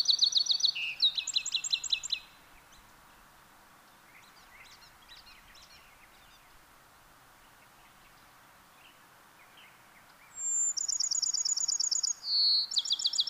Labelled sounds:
Bachman's Sparrow (Peucaea aestivalis)
- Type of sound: song